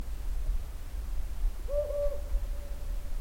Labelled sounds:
Himalayan Owl (Strix nivicolum)
- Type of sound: song
- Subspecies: nivicolum
- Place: Eaglenest Wildlife Sanctuary, Arunachal Pradesh, India
- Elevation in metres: 2400
- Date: 2011-03-26 18:00